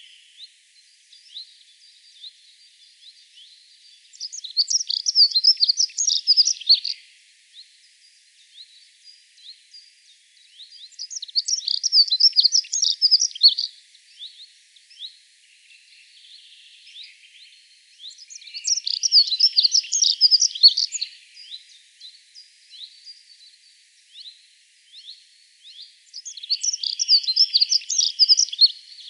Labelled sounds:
Dunnock (Prunella modularis)
- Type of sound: song